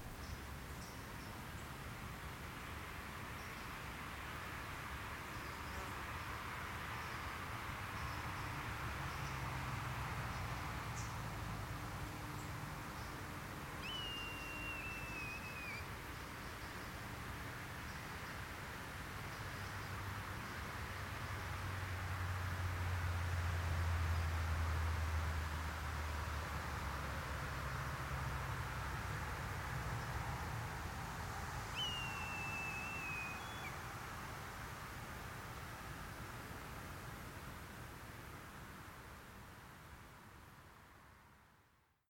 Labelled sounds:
Red Kite (Milvus milvus)
- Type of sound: call